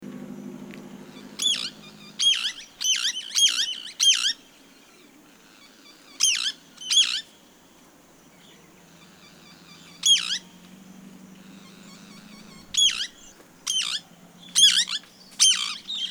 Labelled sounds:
Boat-billed Flycatcher (Megarynchus pitangua)
- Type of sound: canto/chamado
- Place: Sítio Sapupara, Maranguape-CE, Ceará, Brazil
- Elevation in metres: 100
- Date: 2016-06-03 17:05
- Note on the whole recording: perch-height:5m; distance to observer:3m; habitat:Mata Estacional Seca; recorder:Sony PCM-M10; microphone:Sennheiser ME-066; volume setting:5.; weather:Nublado